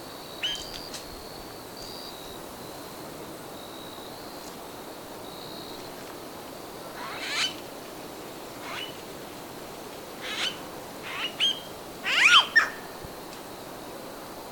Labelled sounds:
Northern Mountain Cacique (Cacicus leucoramphus)
- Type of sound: call